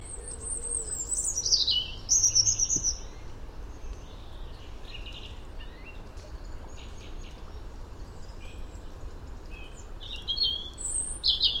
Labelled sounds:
European Robin (Erithacus rubecula)
- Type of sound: song
- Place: Valle du gesvres entre pont de forges et Pont de la Verriere, La Chapelle-sur-Erdre, Loire-Atlantique, Pays de la Loire, France
- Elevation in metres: 10
- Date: 2016-01-10 10:00